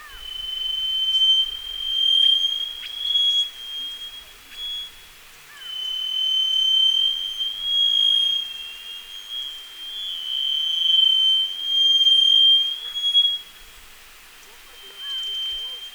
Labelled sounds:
Black-and-gold Cotinga (Lipaugus ater)
- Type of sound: canto